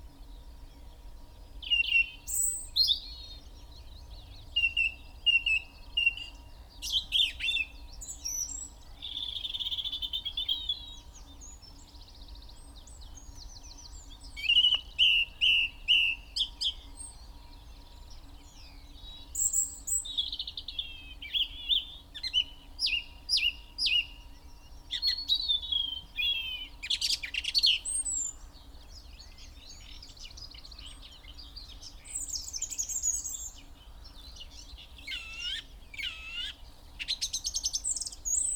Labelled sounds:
Song Thrush (Turdus philomelos)
- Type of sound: song